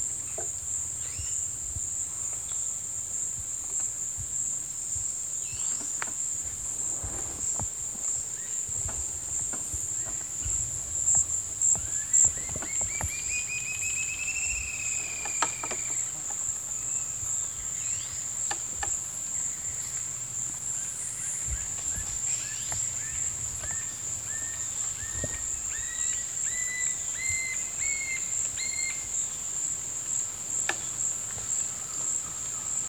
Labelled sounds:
White-chinned Jacamar (Galbula tombacea)